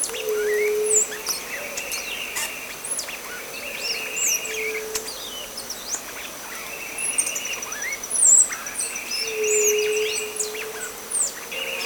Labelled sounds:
Black-goggled Tanager (Trichothraupis melanops)